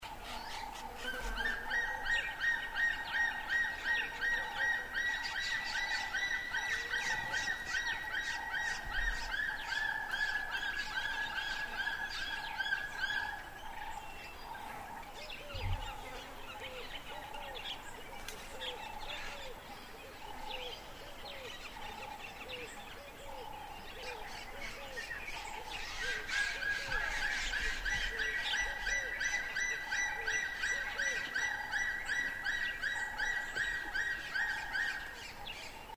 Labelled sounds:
Martial Eagle (Polemaetus bellicosus)
- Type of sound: call
- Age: juvenile
- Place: Mashatu Game Reserve, Botswana
- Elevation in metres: 588
- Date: 2009-02-15 18:00
- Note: Juvenile calling to adult